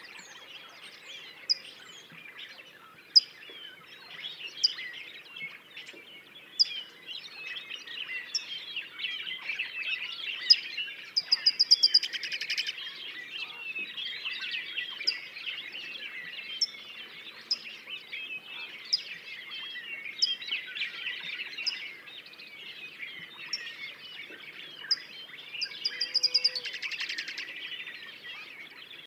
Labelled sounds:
California Towhee (Melozone crissalis)